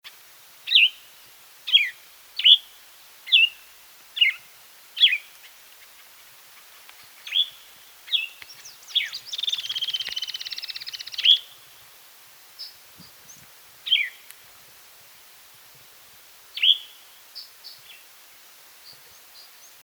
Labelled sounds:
Grey Vireo (Vireo vicinior)
- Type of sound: call, song
- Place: Nye County, Nevada, United States
- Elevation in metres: 1900
- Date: 2019-06-06 09:30
- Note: About 10m away in Pinyon-juniper forest, following around an apparent female. Presumably the male is singing and one of the birds gives a trill call, not sure which